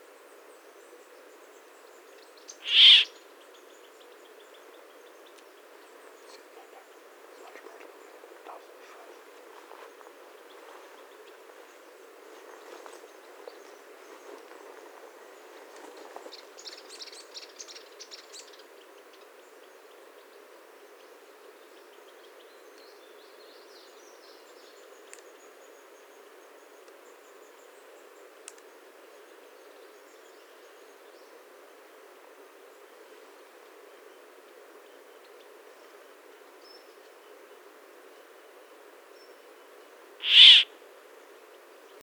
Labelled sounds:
Bay-vented Cotinga (Doliornis sclateri)
- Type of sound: song